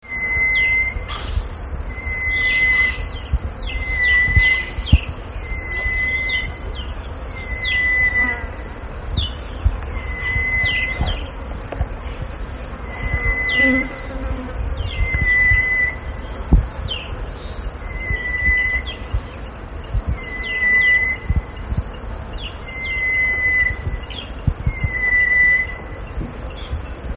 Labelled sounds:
Bougainville Monarch (Monarcha erythrostictus)
- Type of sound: call
- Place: Arawa, Bougainville Island, Solomon Islands, Papua New Guinea
- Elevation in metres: 900
- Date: 2011-08-27
- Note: The typical plaintive mournful quavering vocalization